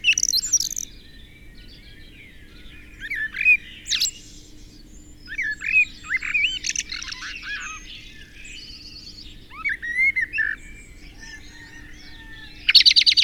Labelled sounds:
Common Blackbird (Turdus merula)